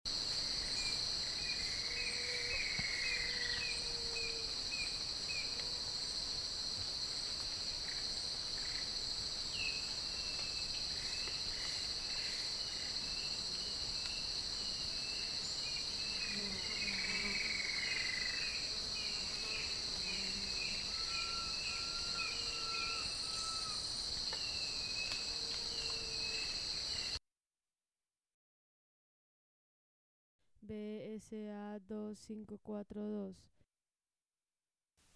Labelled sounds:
Yellow-throated Antwren (Myrmotherula ambigua)
- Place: PNN Chiribiquete, sararamano, Colombia
- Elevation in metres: 350
- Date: 2000-01-04